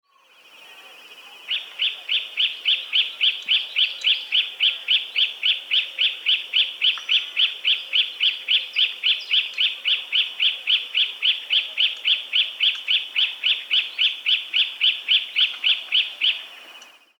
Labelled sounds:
Yellow-breasted Apalis (Apalis flavida)
- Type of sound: song
- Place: Nsobe Game Camp, Copperbelt Province, Zambia
- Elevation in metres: 1300
- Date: 2020-06-27